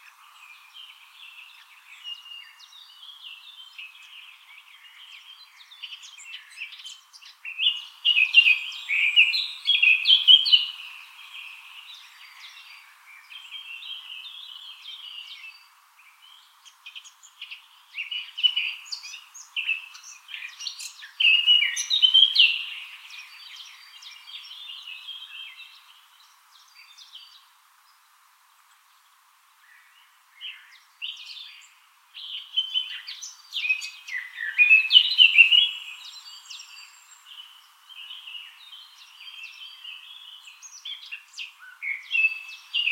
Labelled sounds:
Eurasian Blackcap (Sylvia atricapilla)
- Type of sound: song